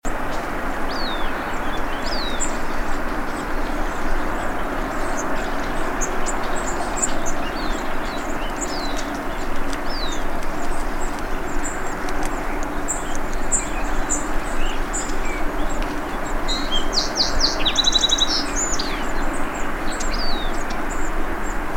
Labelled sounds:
Cooper's Hawk (Accipiter cooperii)
- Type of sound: immature, perched. Recorded on a Marantz PMD661 recorder using a Sennheiser ME66 microphone. playback-used:no